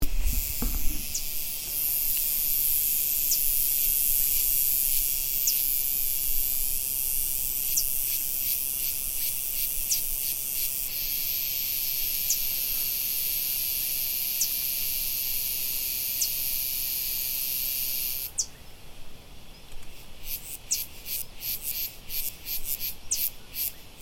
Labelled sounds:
Green Honeycreeper (Chlorophanes spiza)
- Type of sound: song
- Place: Heliconia, Antioquia, Colombia
- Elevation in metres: 1900
- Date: 2017-07-01 07:00